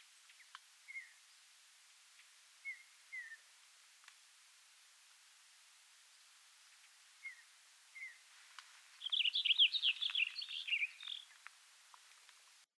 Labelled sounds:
Cassin's Finch (Haemorhous cassinii)
- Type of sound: song